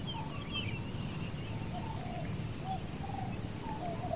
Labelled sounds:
Black-faced Bunting (Emberiza spodocephala)
- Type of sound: call
- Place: Chiang Saen paddies, Amphoe Chiang Saen, Chiang Rai, Thailand
- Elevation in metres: 360
- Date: 2021-02-07 07:30